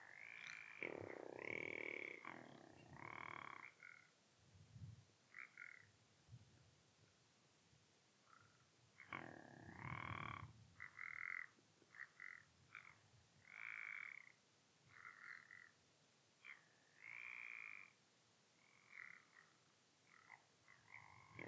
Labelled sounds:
Rock Ptarmigan (Lagopus muta)